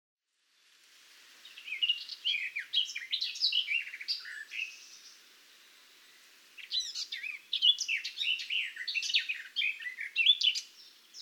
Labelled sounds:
Garden Warbler (Sylvia borin)
- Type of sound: song
- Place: Boortmeerbeek, Vlaams-Brabant, Vlaanderen, Belgium
- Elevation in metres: 10
- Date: 2017-07-16 7:00